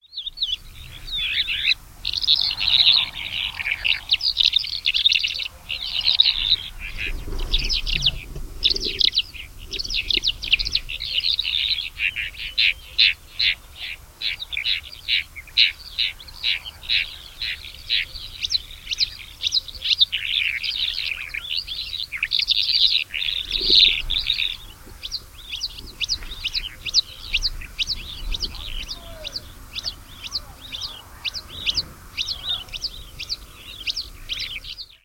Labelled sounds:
Bimaculated Lark (Melanocorypha bimaculata)
- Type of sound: song
- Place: Van Hills, Van Merkez, Van Province, Turkey
- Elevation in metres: 2000
- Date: 2007-05-28 07:00